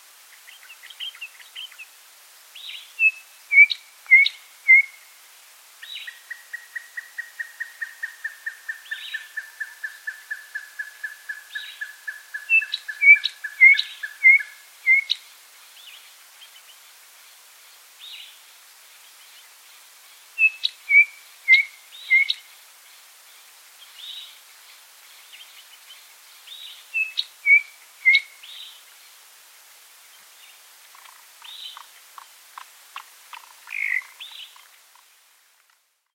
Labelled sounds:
Chinspot Batis (Batis molitor)